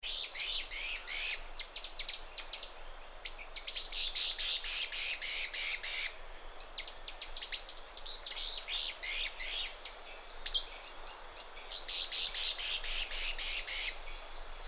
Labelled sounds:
Rio Madeira Stipplethroat (Epinecrophylla amazonica)
- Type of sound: alarm call, call
- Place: Porto Velho, Rondônia, Brazil
- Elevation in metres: 120
- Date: 2015-11-04 09:30
- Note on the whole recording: According to the Brazilian Comitee of Ornithological Records (CBRO), this species is Epinecrophylla amazonica amazonica (the subspecies in the left margin of the Madeira River)